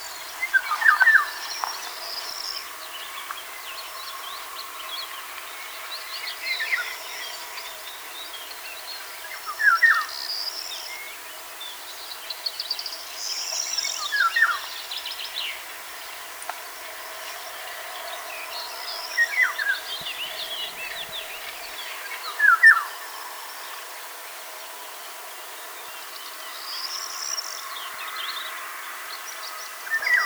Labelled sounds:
Eurasian Golden Oriole (Oriolus oriolus)
- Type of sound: song
- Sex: male
- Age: adult
- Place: Hotel El Horcajo (near Montecorto), Málaga, Andalusia, Spain
- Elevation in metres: 440
- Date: 2023-04-21 07:00
- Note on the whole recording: Agro landscape with riverine forest